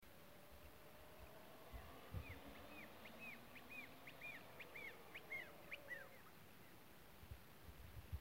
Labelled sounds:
Jameson's Snipe (Gallinago jamesoni)
- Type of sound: nocturnal flight call
- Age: adult
- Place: Laguna Chinchilla, Saraguro, Loja, Ecuador
- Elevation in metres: 3700
- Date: 2020-10-25 05:00